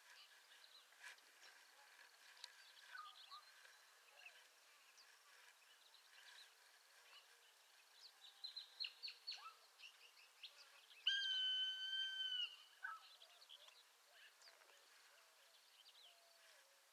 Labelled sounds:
Swainson's Hawk (Buteo swainsoni)
- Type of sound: call